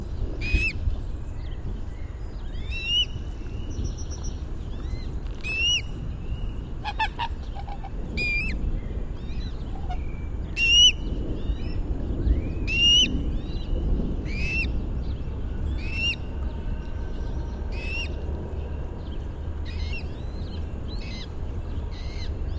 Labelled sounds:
American Coot (Fulica americana)
- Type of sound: begging call, call
- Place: La cantera Oriental REPSA CU Mexico DF, Mexico
- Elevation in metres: 2300
- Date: 2016-05-26 07:30